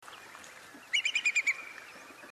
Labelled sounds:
Eurasian Whimbrel (Numenius phaeopus)
- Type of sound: call
- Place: Ludo (Quinta do Lago near Almancil), Loulé, Faro, Portugal
- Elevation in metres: 0
- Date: 2019-08-20 09:36